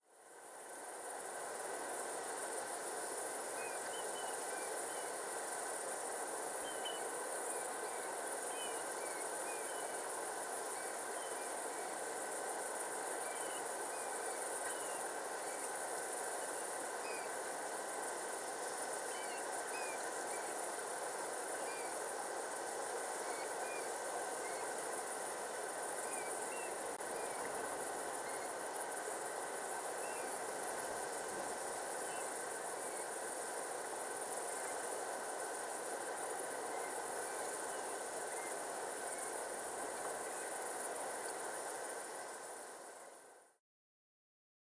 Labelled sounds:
Grey Plover (Pluvialis squatarola)
- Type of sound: nocturnal flight call
- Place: Landsort, Nynäshamn Municipality, Stockholms län, Sweden
- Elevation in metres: 10
- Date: 2021-09-06 21:00
- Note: Mixed flock of European Golden Plover and Grey Plover going over at night